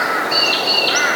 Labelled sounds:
Magpie-lark (Grallina cyanoleuca)
- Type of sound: song
- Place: Mooloolah River NP, Sippy Downs, Queensland, Australia
- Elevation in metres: 10
- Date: 2015-07-08 06:59